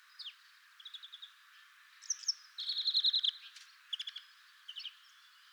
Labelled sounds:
European Greenfinch (Chloris chloris)
- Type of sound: call
- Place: Landerneau, Finistère, Bretagne, France
- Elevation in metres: 70
- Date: 2022-03-27 06:10
- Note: End of noc. mig. session